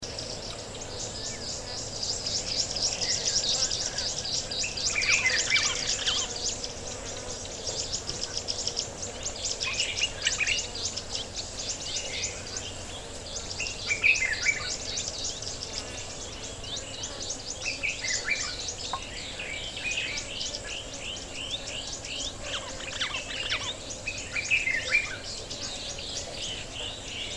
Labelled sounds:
Tawny-flanked Prinia (Prinia subflava)
- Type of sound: alarm call
- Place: South Luangwa National Park Home, Zambia
- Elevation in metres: 510
- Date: 2006-10-29 07:30